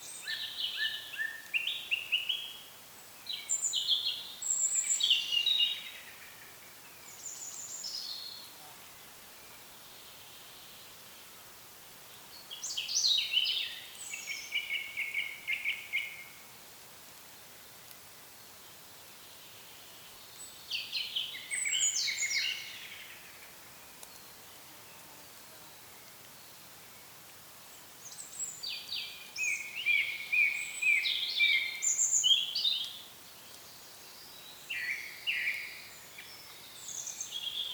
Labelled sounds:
Song Thrush (Turdus philomelos)
- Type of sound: song